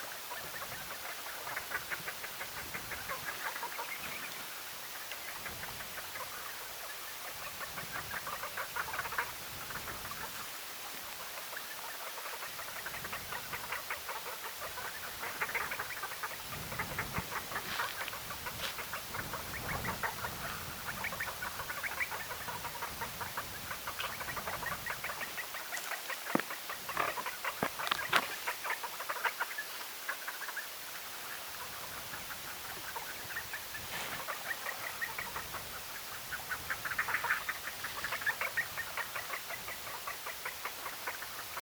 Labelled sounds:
Crested Duck (Lophonetta specularioides)
- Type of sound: call